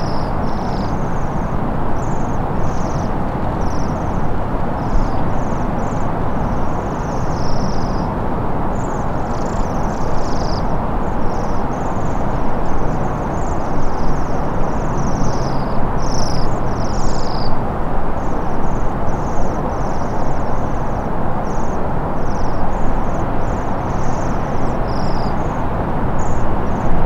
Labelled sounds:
Bohemian Waxwing (Bombycilla garrulus)
- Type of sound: song